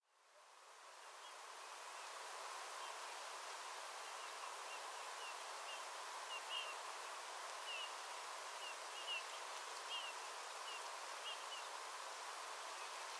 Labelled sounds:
Eurasian Bullfinch (Pyrrhula pyrrhula)
- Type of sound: flight call
- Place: Hällögern; Västerbotten, Sweden
- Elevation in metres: 15
- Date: 2020-09-30 11:00
- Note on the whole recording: VisMig flock of 14 Birds calling whilst migrating